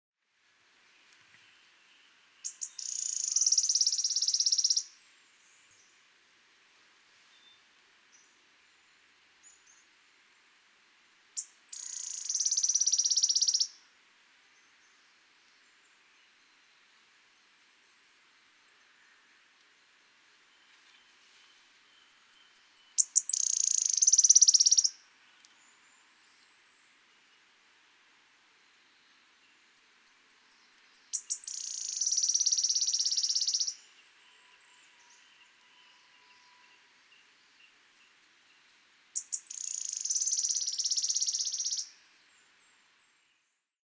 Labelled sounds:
Gansu Leaf Warbler (Phylloscopus kansuensis)
- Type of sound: song
- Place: Dongxia forest reserve, NE of Xining, Qinghai, China
- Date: 2019-07-05 10:00